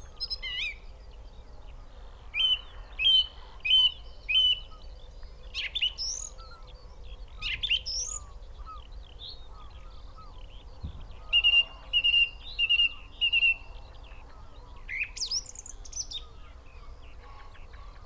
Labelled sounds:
Song Thrush (Turdus philomelos)
- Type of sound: song